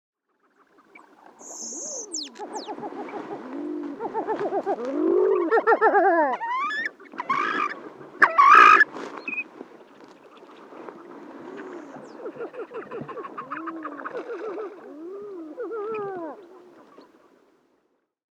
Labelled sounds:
Giant Coot (Fulica gigantea)
- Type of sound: call
- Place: Laguna near Lagunillas, Jujuy, Argentina
- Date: 2013-10-18 08:00